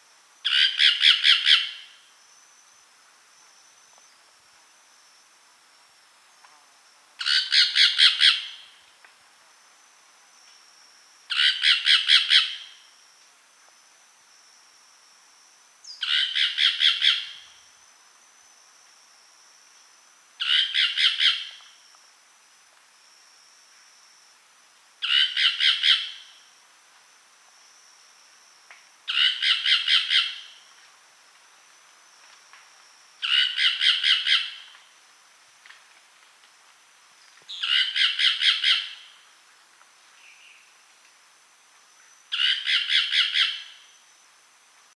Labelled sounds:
Pernambuco Foliage-gleaner (Automolus lammi)
- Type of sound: song